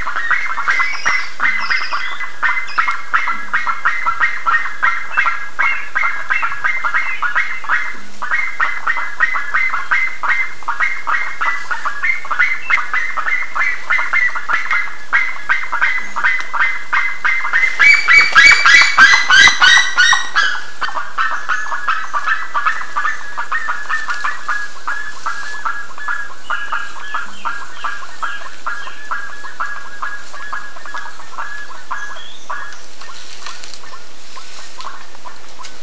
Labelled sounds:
Cauca Guan (Penelope perspicax)
- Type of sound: alarm call